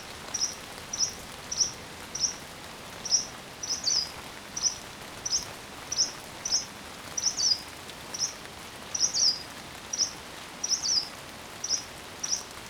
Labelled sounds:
Davison's Leaf Warbler (Phylloscopus intensior)
- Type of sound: call